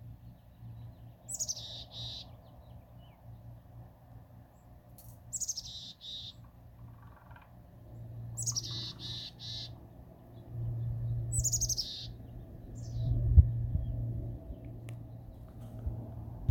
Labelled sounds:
Mountain Chickadee (Poecile gambeli)
- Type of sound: call